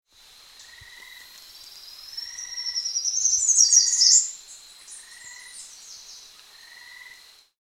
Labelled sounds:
Three-striped Warbler (Basileuterus tristriatus)